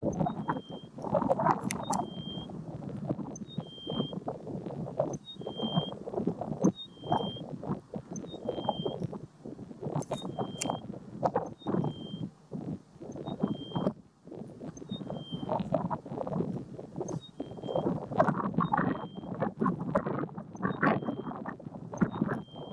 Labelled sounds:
Bar-tailed Lark (Ammomanes cinctura)
- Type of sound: song
- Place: Riyadh Province, Saudi Arabia
- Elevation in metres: 600
- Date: 2019-03-15 11:00